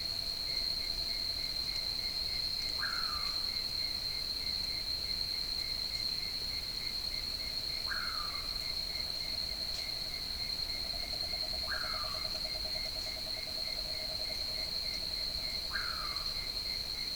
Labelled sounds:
Ocellated Poorwill (Nyctiphrynus ocellatus)
- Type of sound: song